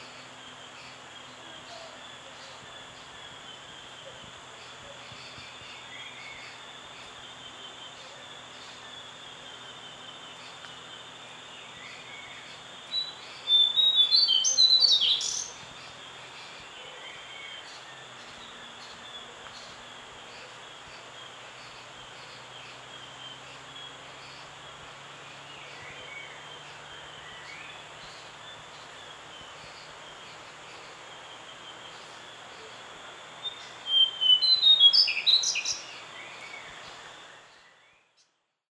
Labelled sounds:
Lesser Shortwing (Brachypteryx leucophris)
- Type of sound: song